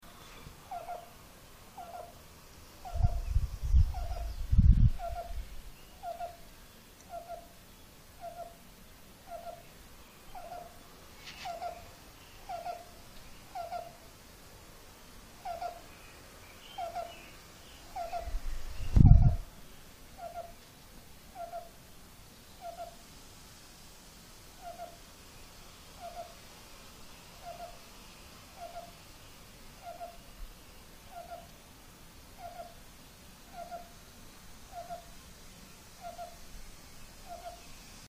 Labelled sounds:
Black-billed Cuckoo (Coccyzus erythropthalmus)
- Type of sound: song
- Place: Improvement District No. 4 (near Waterton), Division No. 3, Alberta, Canada
- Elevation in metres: 1300
- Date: 2016-06-16 18:45